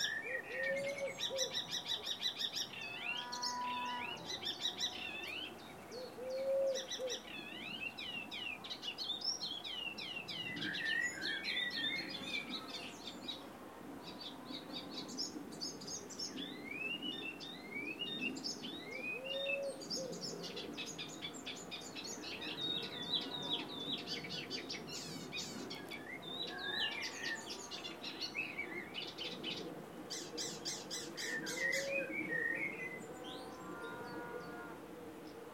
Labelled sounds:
Icterine Warbler (Hippolais icterina)
- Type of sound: song